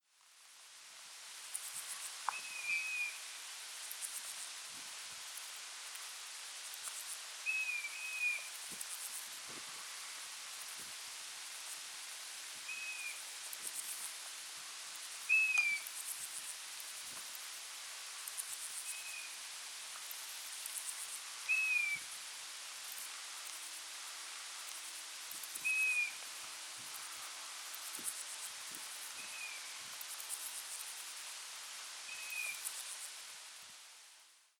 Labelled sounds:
Long-eared Owl (Asio otus)
- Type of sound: begging call
- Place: Madeira Island, Madeira, Portugal
- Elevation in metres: 1400
- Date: 2019-08-08 22:30
- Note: Two juveniles begging. This constitutes the second documented record of Long-eared Owl on Madeira - and the second breeding record. A paper on this and an earlier record from the same evening is in prep for Dutch Birding